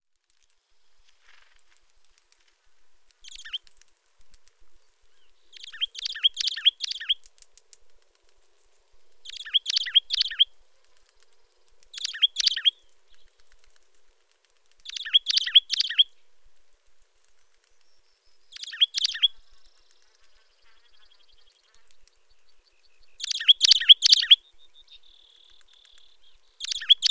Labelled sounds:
Juniper Titmouse (Baeolophus ridgwayi)
- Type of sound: song
- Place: Little Firehole Road, Flaming Gorge NRA, Wyoming, United States
- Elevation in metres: 1645
- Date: 2008-06-29 09:50
- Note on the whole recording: The tiny ticking noises are from small cicadas. The gunshots are from a local firing range